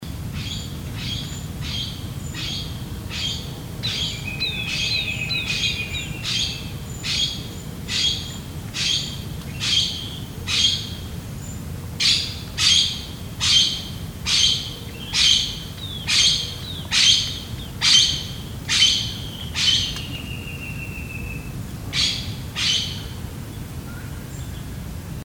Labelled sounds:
Blue-headed Parrot (Pionus menstruus)
- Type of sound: flight call
- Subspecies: rubrigularis
- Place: Manabí: Reserva Lalo Loor, ridge, Ecuador
- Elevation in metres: 140
- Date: 2023-10-24 07:50